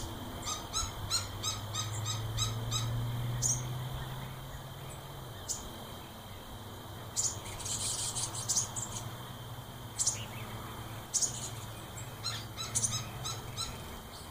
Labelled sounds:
Gila Woodpecker (Melanerpes uropygialis)
- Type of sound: call
- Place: Hereford, Cochise County, Arizona, United States
- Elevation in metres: 1500
- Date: 2015-10-23 16:00